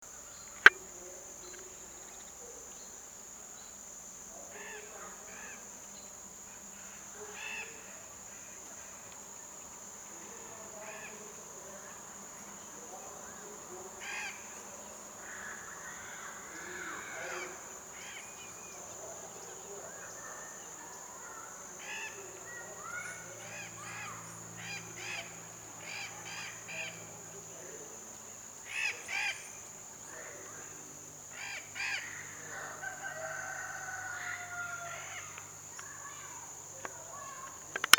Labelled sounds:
Blue-headed Macaw (Primolius couloni)
- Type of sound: call
- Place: Rio Branco, Rio Branco, Acre, Brazil
- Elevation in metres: 180
- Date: 2014-07-27 15:34
- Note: Song recorded in the Café da Carol location, AC 040 Road near Senador Guiomard City